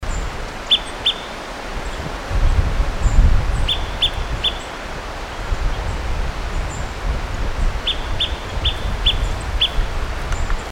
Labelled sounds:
Dark Pewee (Contopus lugubris)
- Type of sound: call
- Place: Cerro Colorado, Comarca Ngobe-Bugle (formerly Chiriqui province), Panama
- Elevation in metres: 1600
- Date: 2012-08-19 10:00
- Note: Range extension. Atlantic (Caribbean) slope. River noise in background